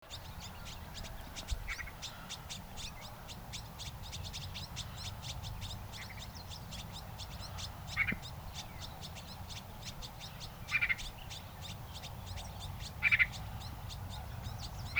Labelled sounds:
Red-billed Firefinch (Lagonosticta senegala)
- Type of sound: call
- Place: Seven Dams Conservancy, Bloemfontein, Free State, South Africa
- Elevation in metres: 1400
- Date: 2019-06-16 09:30